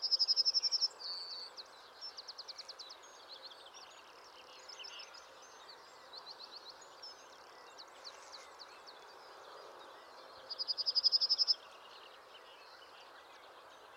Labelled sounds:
Yellowhammer (Emberiza citrinella)